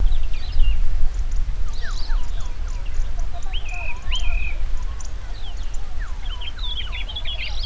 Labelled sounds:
Landana Firefinch (Lagonosticta landanae)
- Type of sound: call
- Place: River Valley - Morro de Moco (ANGOLA BIRDING ROUTE), Angola
- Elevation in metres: 1700
- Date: 2021-08-29 10:15